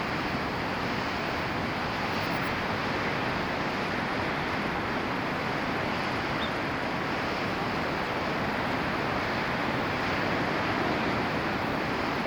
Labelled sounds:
Arctic Tern (Sterna paradisaea)